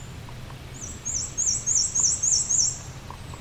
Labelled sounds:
Black-and-white Warbler (Mniotilta varia)
- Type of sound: song
- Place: Nada Tunnel, Red River Gorge, Kentucky, United States
- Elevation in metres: 380
- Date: 2018-05-04 8:30